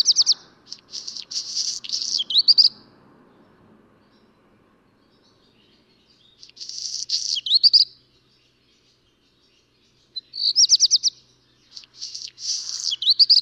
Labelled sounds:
Black Redstart (Phoenicurus ochruros)
- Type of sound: song